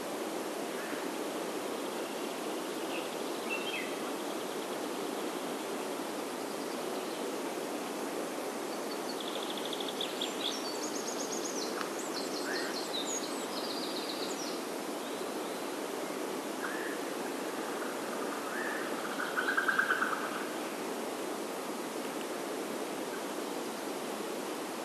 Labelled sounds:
Common Cuckoo (Cuculus canorus)
- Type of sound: trillern